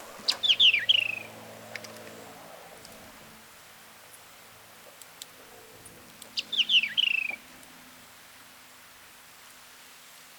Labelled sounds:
White-eyed Vireo (Vireo griseus)
- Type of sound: song
- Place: Sebastian River Preserve, Brevard County, Florida, United States
- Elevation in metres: 10
- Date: 2017-03-11 07:30
- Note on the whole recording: Bird located in an open pine forest with lots of palmetto and underbrush